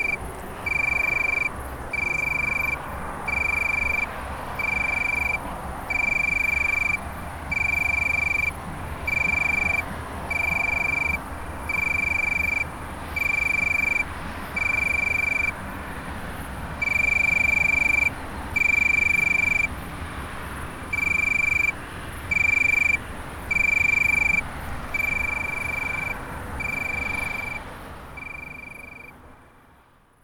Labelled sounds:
Tree Cricket (Oecanthus pellucens)
- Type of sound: song